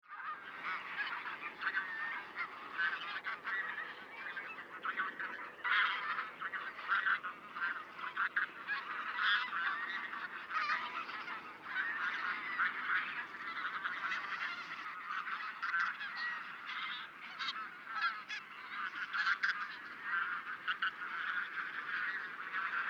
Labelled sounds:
Taiga Bean Goose (Anser fabalis)
- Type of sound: flight call
- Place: Ekeskog, Töreboda Municipality, Västra Götalands län, Sweden
- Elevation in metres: 100
- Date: 2019-11-09 09:37